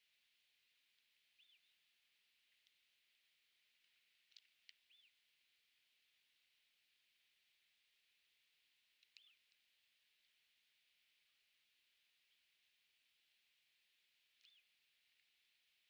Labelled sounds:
White-crested Elaenia (Elaenia albiceps)
- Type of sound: call
- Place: Las Flores, José Gálvez, Celendín, Cajamarca, Peru
- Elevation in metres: 3046
- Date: 2019-06-30 07:42
- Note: Thesis: Diversity of avifauna of the Humid Montane Scrub of Las Flores, José Gálvez, Celendín, Cajamarca, Peru. Las Flores community, Humid Montane Scrub, Dry season, Clear, seen, naturally vocalized